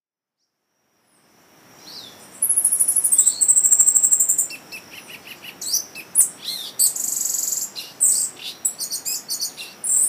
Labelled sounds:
Violaceous Euphonia (Euphonia violacea)
- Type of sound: song
- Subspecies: aurantiicollis
- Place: Guarau, Peruibe, Sao Paulo, Brazil
- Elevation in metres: 135
- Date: 2021-09-14 06:40